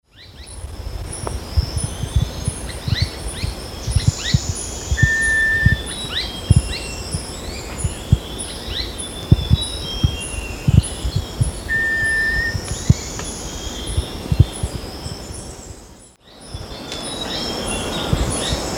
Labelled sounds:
Black Solitaire (Entomodestes coracinus)
- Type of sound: song
- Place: Carchi: Chilma, Ecuador
- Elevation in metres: 2235
- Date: 2002-02-20 06:45